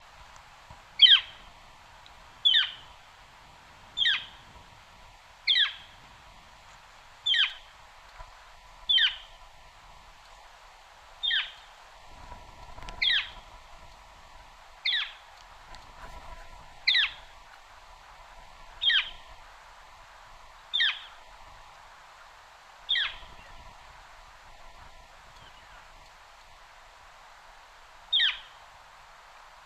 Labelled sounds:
Gilded Flicker (Colaptes chrysoides)
- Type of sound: call
- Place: Saguaro National Park, AZ, United States
- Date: 2007-02-15 16:10
- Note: ID certainty 100%. (Archiv. tape 500 side A track 135 seq. A)